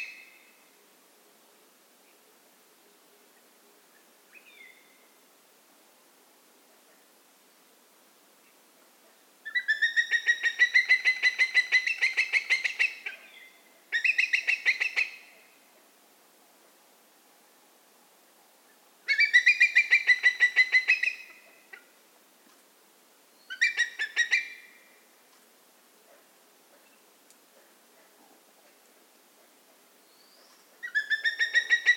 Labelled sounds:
Crowned Eagle (Stephanoaetus coronatus)
- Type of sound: call